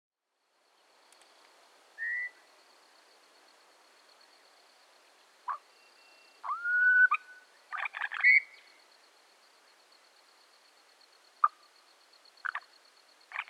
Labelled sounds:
Spiny-cheeked Honeyeater (Acanthagenys rufogularis)
- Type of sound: call, song
- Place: Stud Creek, Sturt National Park, New South Wales, Australia
- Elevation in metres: 120
- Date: 2020-08-28 17:00